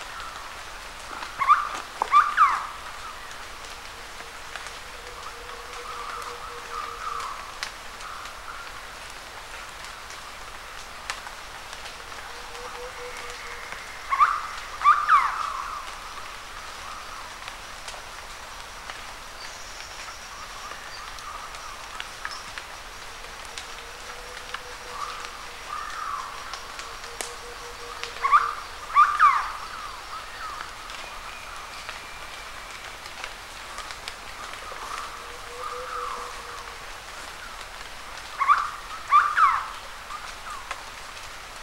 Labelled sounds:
Hooded Berryeater (Carpornis cucullata)
- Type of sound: song